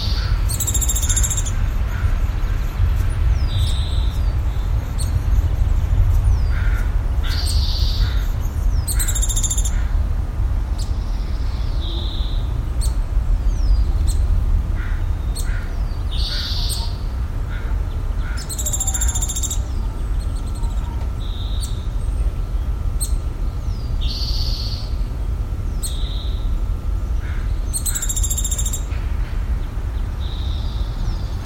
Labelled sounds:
Downy Woodpecker (Dryobates pubescens)